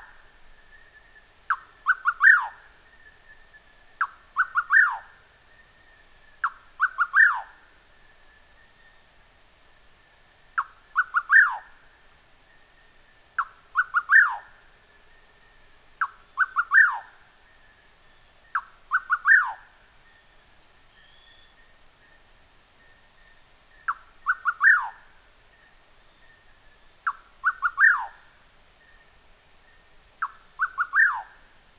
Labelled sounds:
Rufous Nightjar (Antrostomus rufus)
- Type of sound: song